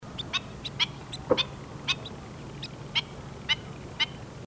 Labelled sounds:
Black-winged Stilt (Himantopus himantopus)
- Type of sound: call
- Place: Pak Thale, Phetchaburi, Thailand
- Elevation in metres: 0
- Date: 2012-12-12 07:03
- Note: One bird (white-headed individual) along dike at the saltpans of Pak Thale shorebird site